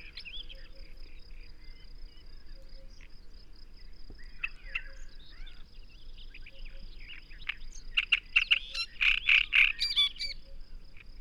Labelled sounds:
Great Reed Warbler (Acrocephalus arundinaceus)
- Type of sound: song